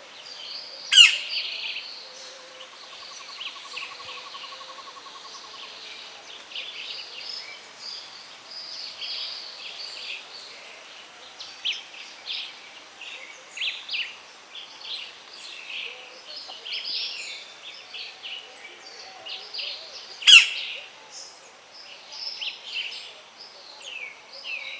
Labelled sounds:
Fernandina's Flicker (Colaptes fernandinae)
- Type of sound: call